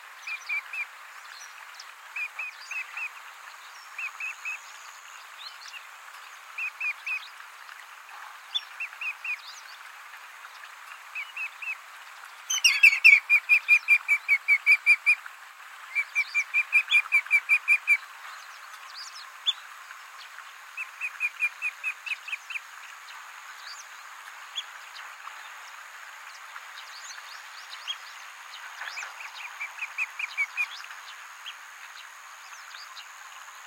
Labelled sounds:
Common Greenshank (Tringa nebularia)